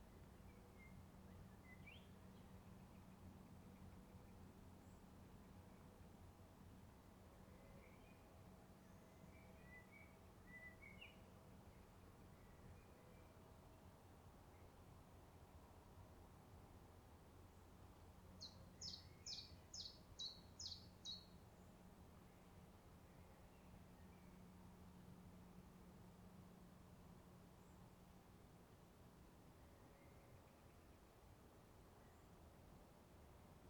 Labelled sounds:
Common Chiffchaff (Phylloscopus collybita)